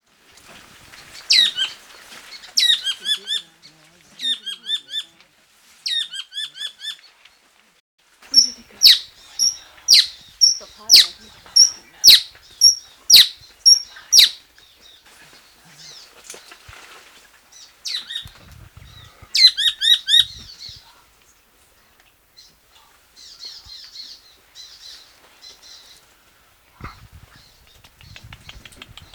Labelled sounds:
South Island Saddleback (Philesturnus carunculatus)
- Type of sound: alarm call, begging call, call
- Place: Ulva Island, New Zealand
- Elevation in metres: 5
- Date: 2012-11-12 10:00